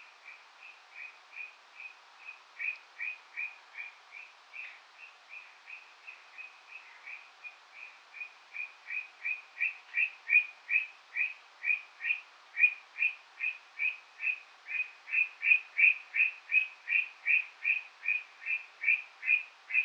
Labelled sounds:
Pied Avocet (Recurvirostra avosetta)